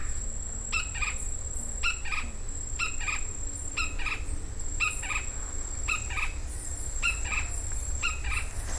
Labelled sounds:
Ruddy Spinetail (Synallaxis rutilans)
- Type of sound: song
- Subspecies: omissa
- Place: left bank Rio Guama, Com. Menino Jesus, Brazil
- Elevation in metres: 20
- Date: 2013-02-12 09:30